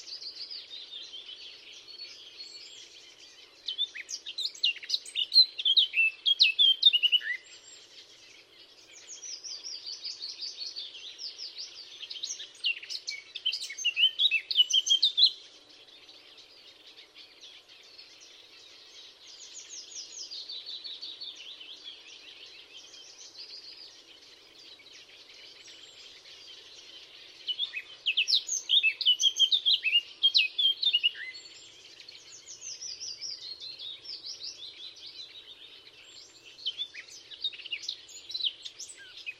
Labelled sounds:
Eurasian Blackcap (Sylvia atricapilla)
- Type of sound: song